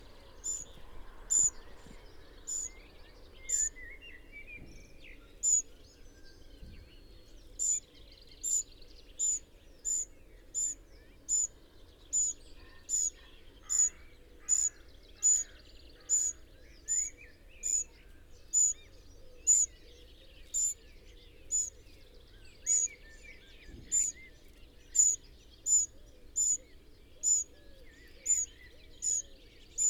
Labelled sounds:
Eurasian Wren (Troglodytes troglodytes)
- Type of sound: call
- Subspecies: troglodytes
- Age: juvenile
- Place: Ryedale District, (near Helperthorpe), North Yorkshire, England, United Kingdom
- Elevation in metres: 80
- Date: 2019-06-03 05:50